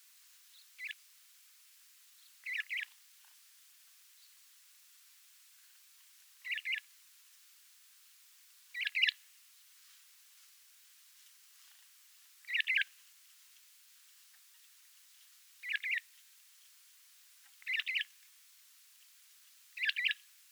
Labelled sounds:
Crissal Thrasher (Toxostoma crissale)
- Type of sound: call